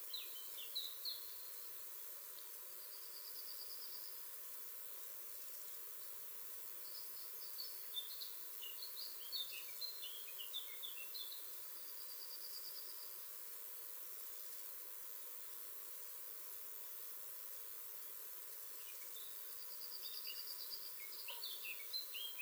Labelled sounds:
Eurasian Blackcap (Sylvia atricapilla)
- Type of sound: song